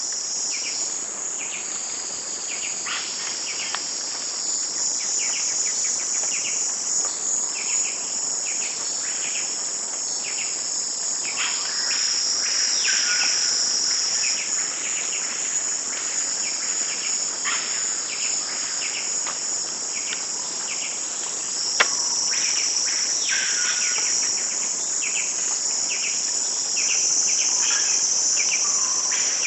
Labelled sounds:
Dugand's Antwren (Herpsilochmus dugandi)
- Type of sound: call
- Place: Cuyabeno National Park, Scumbios, Ecuador
- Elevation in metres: 220
- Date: 2013-05-11 10:30
- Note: In terra firme forest. Male was seen up in the trees. It is the double or sometimes triple chup-chup call